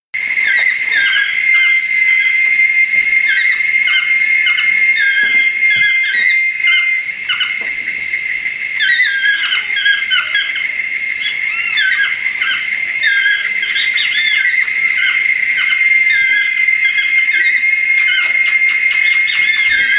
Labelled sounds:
Yellow-throated Toucan (Ramphastos ambiguus)
- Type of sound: call
- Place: Naranjito, Provincia de Puntarenas, Costa Rica
- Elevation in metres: 400
- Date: 2019-02-21 17:55